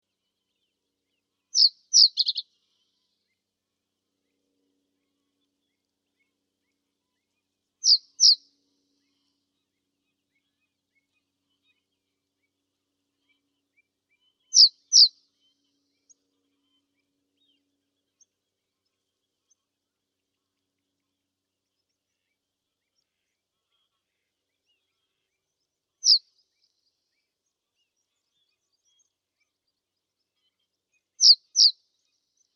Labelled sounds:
Common Reed Bunting (Emberiza schoeniclus)
- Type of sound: song
- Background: (Achtergrond: Blauwborst)
- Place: Uitkerkse polders, West-Vlaanderen, Belgium
- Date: 2007-04-07 09:55